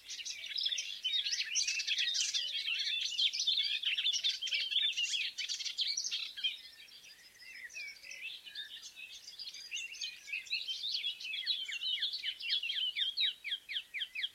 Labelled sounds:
Melodious Warbler (Hippolais polyglotta)
- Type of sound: song